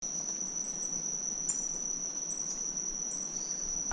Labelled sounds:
Turquoise Tanager (Tangara mexicana)
- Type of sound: call
- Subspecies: brasiliensis
- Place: Taquara - Belmonte, Bahia, Brazil
- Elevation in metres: 220
- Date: 2014-05-29 06:30